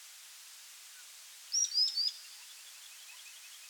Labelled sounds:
Common Sandpiper (Actitis hypoleucos)
- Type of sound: flight call, nocturnal flight call
- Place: Hov, Uppsala, Uppsala län, Sweden
- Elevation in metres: 30
- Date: 2022-05-06 02:35